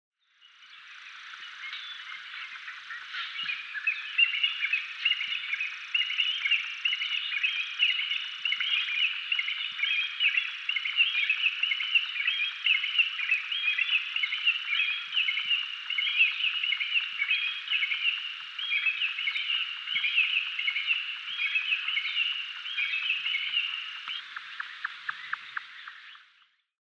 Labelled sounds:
Shelley's Francolin (Scleroptila shelleyi)
- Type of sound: song
- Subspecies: whytei
- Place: Mutinondo Wilderness area, Northern Province, Zambia
- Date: 2016-09-13 18:00